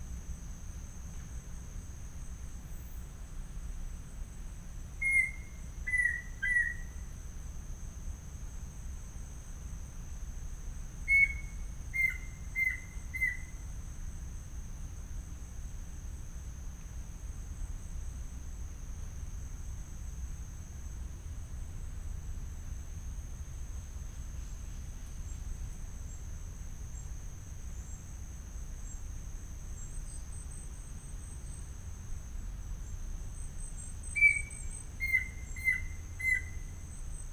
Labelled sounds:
Black-faced Antthrush (Formicarius analis)